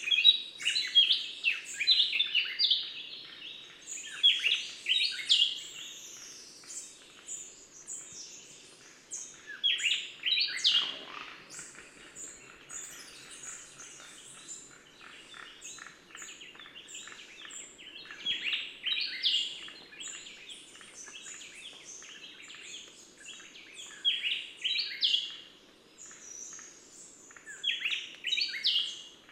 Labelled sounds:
Horned Guan (Oreophasis derbianus)